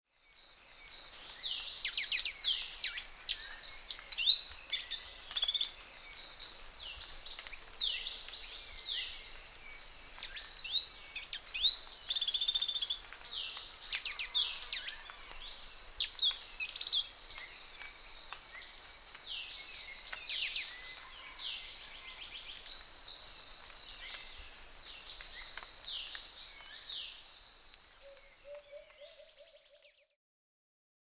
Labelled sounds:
Lemon-throated Leaf Warbler (Phylloscopus cebuensis)
- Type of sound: song
- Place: Hamut, Baliuag, Sierra Madre Mountains, Luzon, Philippines
- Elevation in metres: 800